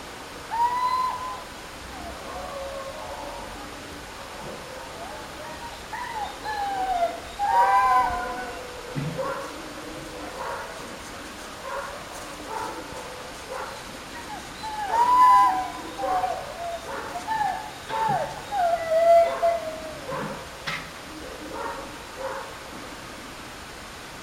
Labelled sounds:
Little Owl (Athene noctua)
- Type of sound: song